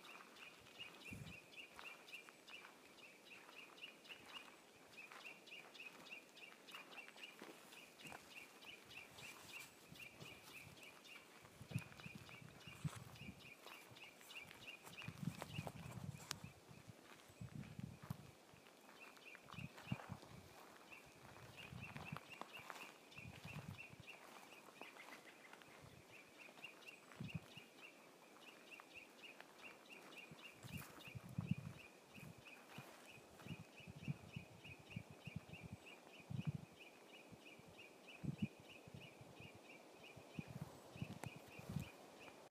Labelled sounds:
Ruby-crowned Kinglet (Corthylio calendula)
- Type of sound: call